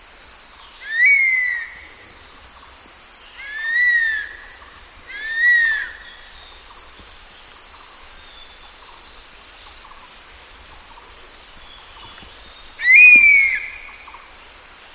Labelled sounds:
Crested Serpent Eagle (Spilornis cheela)
- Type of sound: flight call
- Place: Tapan Road, West Sumatra, Sumatra, Indonesia
- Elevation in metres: 1100
- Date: 2015-03-02 13:30